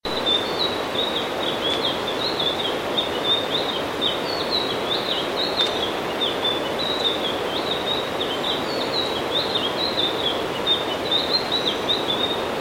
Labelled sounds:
Indigo Flycatcher (Eumyias indigo)
- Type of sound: song
- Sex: male
- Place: Gede Pangrango National Park, West Java Province, Java, Indonesia
- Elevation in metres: 1700
- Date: 2015-03-21 09:30